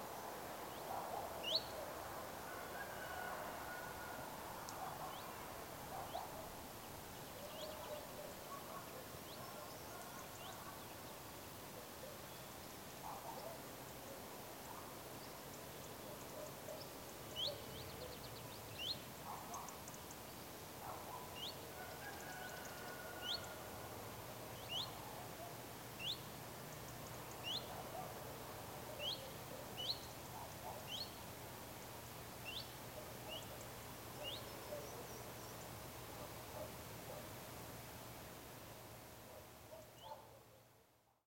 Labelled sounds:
Common Chiffchaff (Phylloscopus collybita)
- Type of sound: call